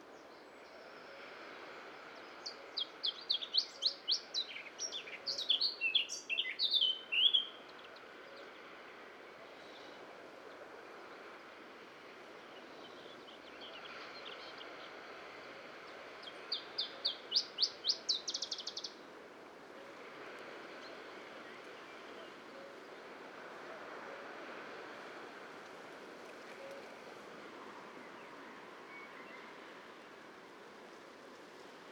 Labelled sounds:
Iberian Chiffchaff (Phylloscopus ibericus)
- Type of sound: song